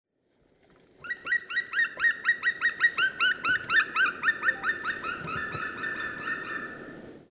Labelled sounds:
Black Woodpecker (Dryocopus martius)
- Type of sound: flight call
- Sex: male
- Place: Hosbjor, Ringsaker, County of Hedmark, Norway
- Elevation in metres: 520
- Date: 2013-03-15 13:30